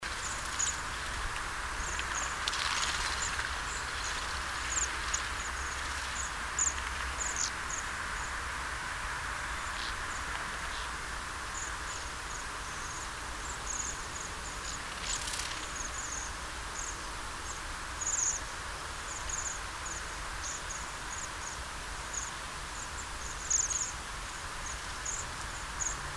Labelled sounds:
Bohemian Waxwing (Bombycilla garrulus)
- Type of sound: call, flight call
- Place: Nieporęt (near Białobrzegi), Legionowo County, Mazowieckie, Poland
- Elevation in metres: 80
- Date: 2012-11-26 11:00
- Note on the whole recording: bird hunting for the insects from the top of poplars and sound of wings and clipping with a beak can be heard